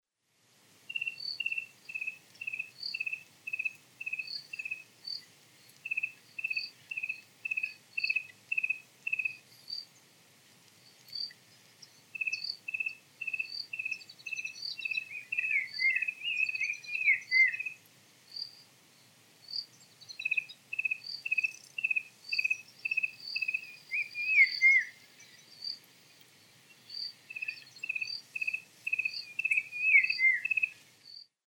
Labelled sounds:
Stierling's Wren-Warbler (Calamonastes stierlingi)
- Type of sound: song
- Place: near Choma, Zambia
- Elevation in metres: 1000
- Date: 2009-01-31